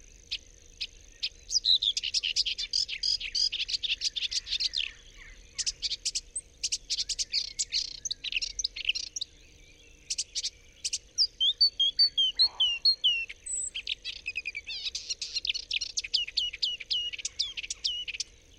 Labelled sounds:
Marsh Warbler (Acrocephalus palustris)
- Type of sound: song